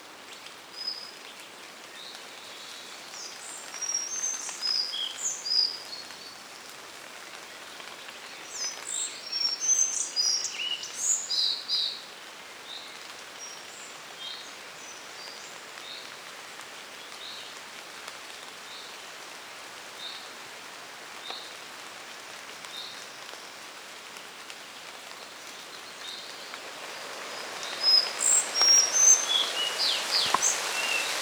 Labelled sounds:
Collared Flycatcher (Ficedula albicollis)
- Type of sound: song